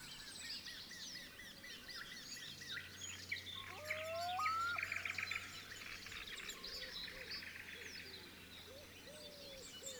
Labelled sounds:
Black-throated Loon (Gavia arctica)
- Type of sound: call
- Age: adult
- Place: Rites pagasts, Viesīte Municipality, Latvia
- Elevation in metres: 80
- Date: 2020-05-10 07:03